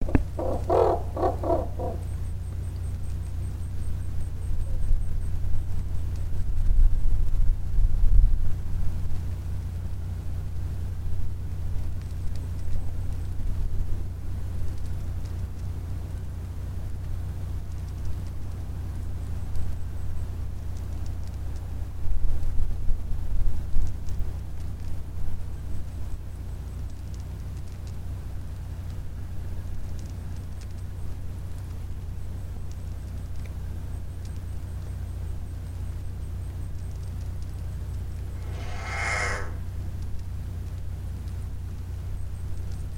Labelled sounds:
Chaco Owl (Strix chacoensis)
- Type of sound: call
- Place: Parque Nacional Teniente Enciso, Boqueron, Paraguay
- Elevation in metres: 260
- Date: 2016-09-13 19:00
- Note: Two differents calls